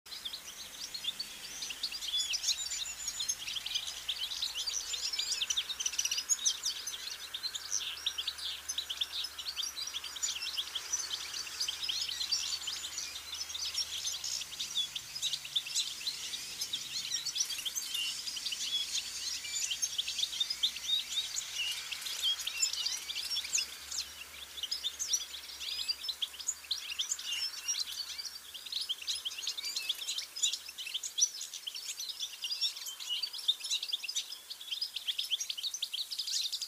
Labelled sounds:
European Goldfinch (Carduelis carduelis)
- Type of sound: call, flight call, subsong
- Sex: female, male
- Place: refugio de la serpiente, estepa, Sevilla, Andalucía, Spain
- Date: 2015-12-21